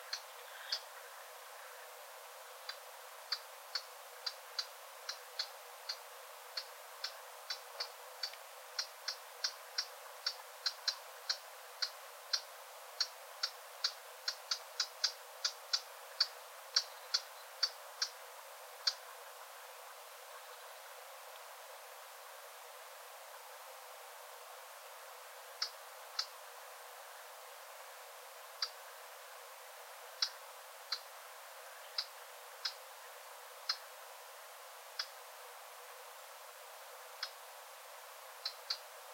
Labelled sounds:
Eurasian Blackcap (Sylvia atricapilla)
- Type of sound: alarm call